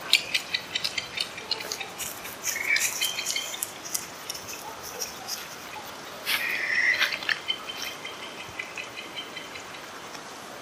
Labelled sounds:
American Barn Owl (Tyto furcata)
- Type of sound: alarm call, song
- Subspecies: tuidara
- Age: adult
- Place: Reserva do Setor Sítio de Recreio Caraíbas-Goiânia, Goiás, Brazil
- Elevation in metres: 750
- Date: 2021-05-22 5:32